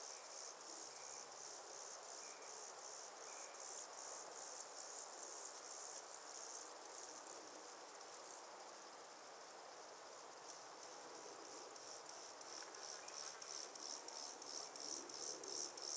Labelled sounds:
Chorthippus mollis
- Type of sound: calling song